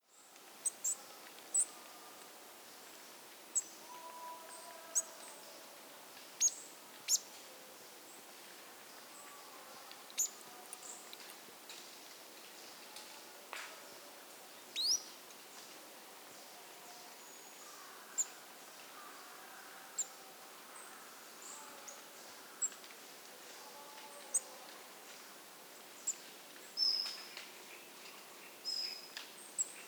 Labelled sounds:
Coal Tit (Periparus ater)
- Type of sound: call
- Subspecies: phaeonotus
- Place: Naharkhoran trail, Gorgan, Golestan Province, Iran
- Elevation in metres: 950
- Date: 2019-11-23 14:50